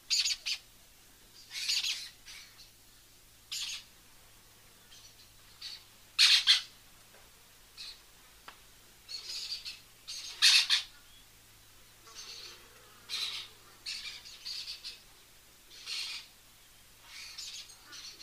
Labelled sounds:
Lesser Kestrel (Falco naumanni)